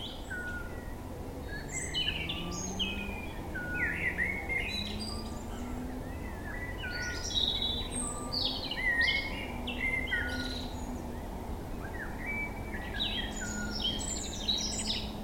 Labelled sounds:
Eurasian Scops Owl (Otus scops)
- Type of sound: song